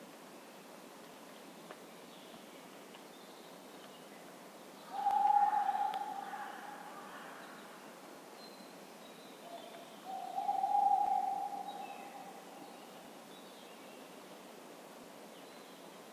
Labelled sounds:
Tawny Owl (Strix aluco)
- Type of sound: song